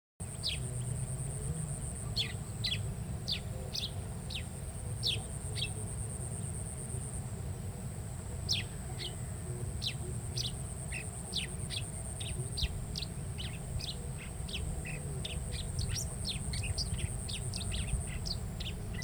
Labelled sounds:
Yellow-throated Sparrow (Gymnoris xanthocollis)
- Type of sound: song
- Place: Chennithala, Alappuzha, Kerala, India
- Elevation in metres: 0
- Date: 2020-11-07 09:00
- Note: Bird seen singing on an electric line